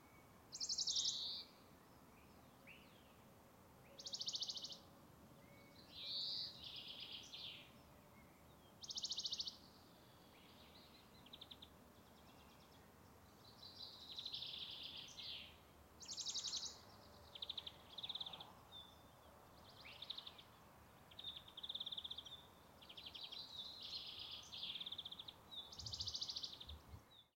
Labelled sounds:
Western Bonelli's Warbler (Phylloscopus bonelli)
- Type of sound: song